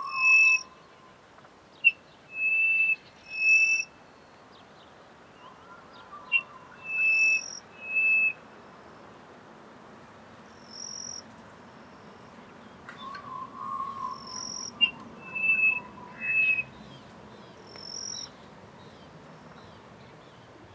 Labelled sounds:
Little Grassbird (Poodytes gramineus)
- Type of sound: song